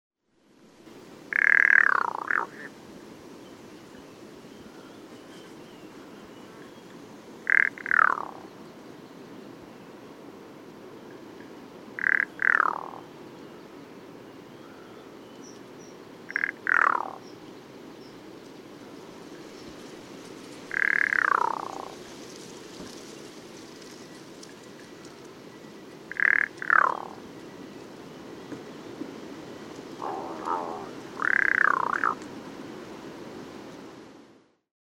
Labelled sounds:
Indian Jungle Crow (Corvus culminatus)
- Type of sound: subsong?
- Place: Horton Plains, Sri Lanka
- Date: 2016-03-24 8:30